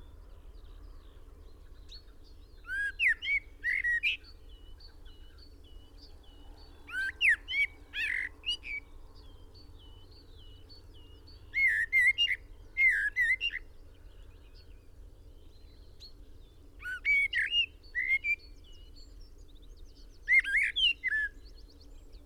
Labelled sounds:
Common Blackbird (Turdus merula)
- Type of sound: song